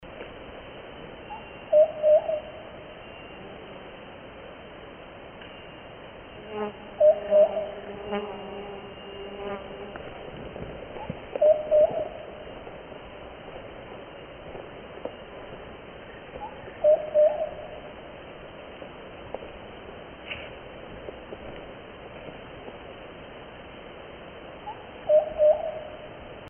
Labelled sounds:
Ruddy Pigeon (Patagioenas subvinacea)
- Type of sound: song
- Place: Bosque Camino A Puerto Arturo - Solano, Caqueta, Colombia
- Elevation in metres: 240
- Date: 2022-02-20 14:30